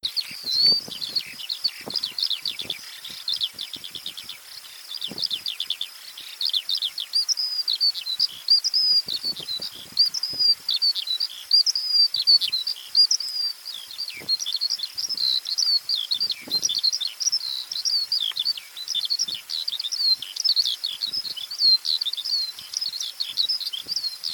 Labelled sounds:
Eurasian Skylark (Alauda arvensis)
- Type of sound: song
- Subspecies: guillelmi
- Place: Ourol, Lugo, Galicia, Spain
- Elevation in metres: 635
- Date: 2009-06-11 18:17